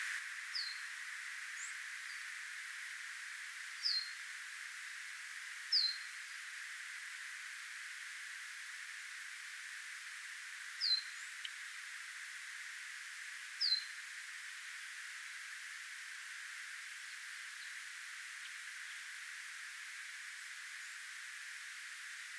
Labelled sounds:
Coal Tit (Periparus ater)
- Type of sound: call
- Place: Siebentischwald, Augsburg, Bavarian Swabia, Bavaria(katta 1), Germany
- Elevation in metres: 500
- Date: 2016-02-12 13:00